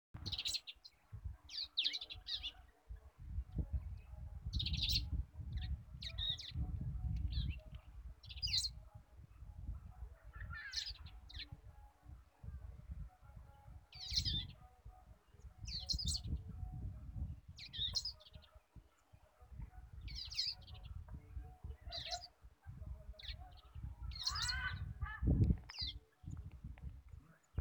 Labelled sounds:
Kenya Sparrow (Passer rufocinctus)
- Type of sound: call
- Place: kwakilusu, oloitoktok, Kenya
- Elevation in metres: 1400
- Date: 2017-08-04 11:23
- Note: two individuals calling together